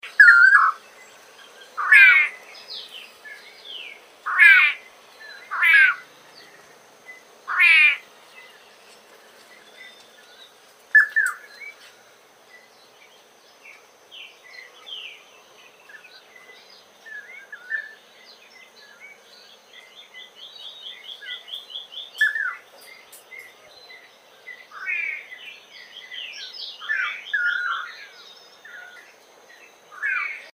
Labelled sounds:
Lance-tailed Manakin (Chiroxiphia lanceolata)
- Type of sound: song
- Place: Cerro Chichiriviche, Morrocoy NP, Venezuela
- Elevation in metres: 220
- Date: 2009-02-24